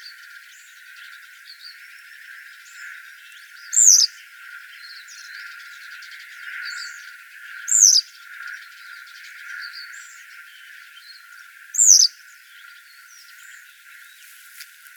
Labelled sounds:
Western Yellow Wagtail (Motacilla flava)
- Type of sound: song